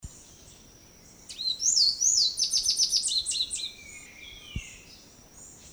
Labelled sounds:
Choco Brushfinch (Atlapetes crassus)
- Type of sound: song
- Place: 2.7km E Alto Tambo, Esmeraldas, Ecuador
- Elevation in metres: 890
- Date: 1997-07-28 07:00
- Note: Seen (after playback) perched in disturbed submontane humid forest. Natural song